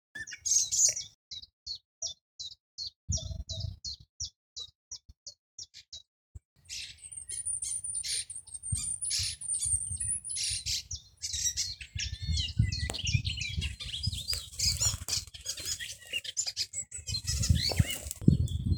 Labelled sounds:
Icterine Warbler (Hippolais icterina)
- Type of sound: song
- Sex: male
- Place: Odorheiu Secuiesc, Municipiul Odorheiu Secuiesc, Județul Harghita, Romania
- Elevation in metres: 500
- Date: 2022-05-12 14:03